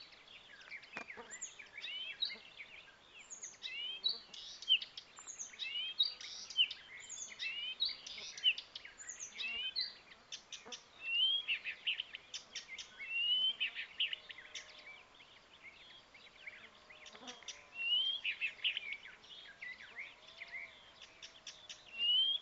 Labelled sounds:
Blyth's Reed Warbler (Acrocephalus dumetorum)
- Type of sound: song